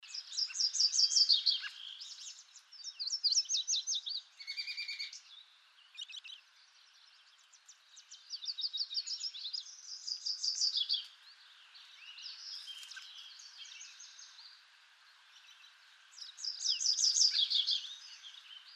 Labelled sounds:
American Robin (Turdus migratorius)
- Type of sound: call, song
- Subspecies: propinquus
- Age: adult
- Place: Kingston Canyon, Toiyabe Range, Nevada, United States
- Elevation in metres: 2100
- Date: 2018-06-06 05:25
- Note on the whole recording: different from any recorded before